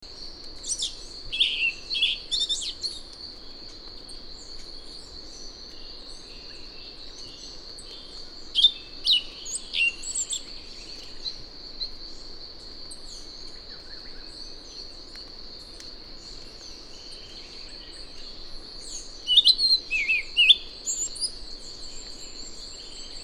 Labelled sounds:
Yellow-legged Thrush (Turdus flavipes)
- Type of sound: song
- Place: Barinitas, Bolivar, Barinas, Venezuela
- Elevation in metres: 1400
- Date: 2009-02-19 06:30